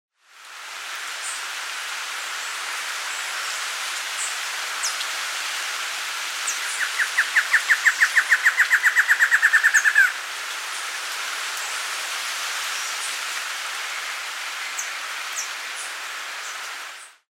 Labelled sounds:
Ruby-topaz Hummingbird (Chrysolampis mosquitus)
- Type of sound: flight call
- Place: Blue Waters Inn, Speyside, Tobago, Trinidad & Tobago
- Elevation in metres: 30
- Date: 2019-02-23 17:30
- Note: Calls from a female as she hovered over me in semi-deciduous woodland on grounds of hotel. Wind and wave noise